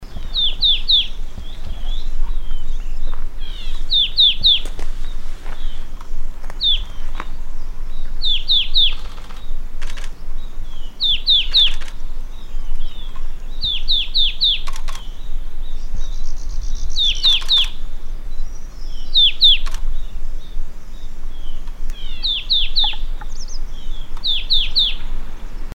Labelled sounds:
Green Shrike-babbler (Pteruthius xanthochlorus)
- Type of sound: call
- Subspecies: xanthochlorus
- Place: Eaglenest Wildlife Sanctuary, Arunachal Pradesh, India
- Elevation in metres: 2600
- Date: 2011-04-22 11:20